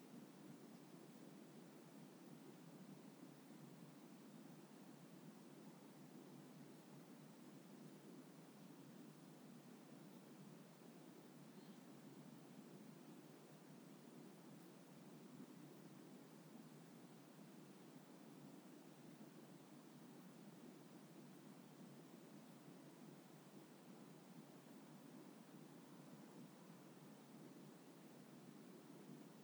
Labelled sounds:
Common Blackbird (Turdus merula)
- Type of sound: call